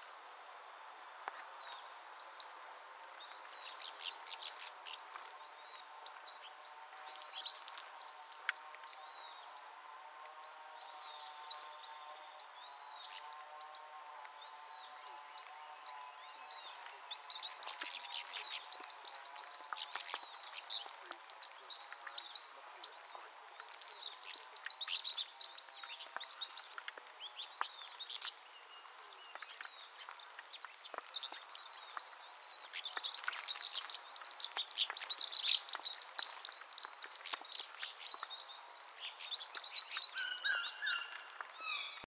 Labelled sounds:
New Guinea Thornbill (Acanthiza murina)
- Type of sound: call